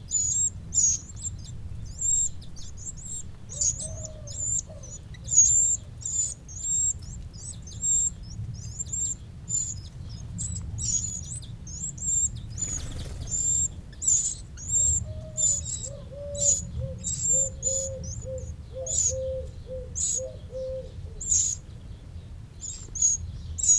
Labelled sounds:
Eurasian Wren (Troglodytes troglodytes)
- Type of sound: call